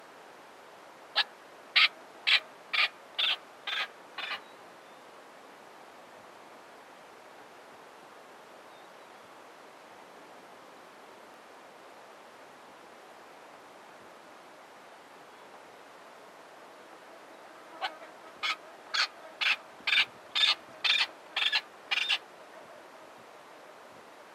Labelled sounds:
Southern Black Korhaan (Afrotis afra)
- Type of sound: song
- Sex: male
- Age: adult
- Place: Makana Local Municipality, Western District, Eastern Cape, South Africa
- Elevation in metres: 550
- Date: 2020-02-25 07:00
- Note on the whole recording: Male bird seen calling from a grassy hillside with termite mounds dotted all around. Recorded in mid summer